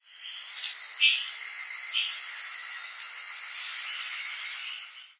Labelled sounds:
Leptomantis cyanopunctatus
- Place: Nee Soon Swamp, Singapore
- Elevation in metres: 30